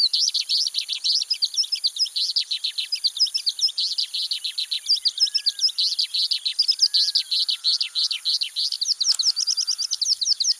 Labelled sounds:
Oriental Skylark (Alauda gulgula)
- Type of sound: song